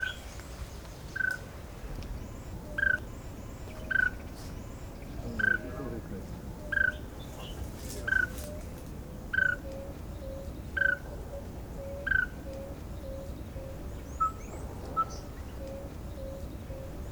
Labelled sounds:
Yellow-fronted Tinkerbird (Pogoniulus chrysoconus)
- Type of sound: song
- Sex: male
- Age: adult
- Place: Brufut, Kombo North, Banjul, Gambia
- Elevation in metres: 10
- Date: 2022-01-31 11:21